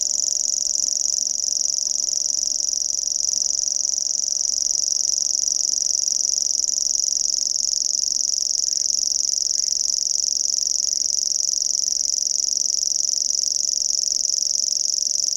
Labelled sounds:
Common Grasshopper Warbler (Locustella naevia)
- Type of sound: song